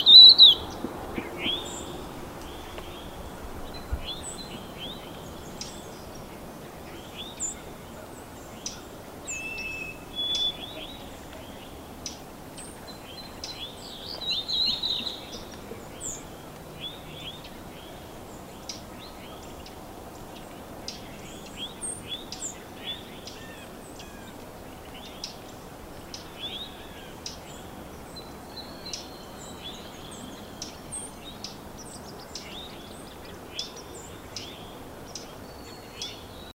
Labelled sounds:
Red Fox Sparrow (Passerella iliaca)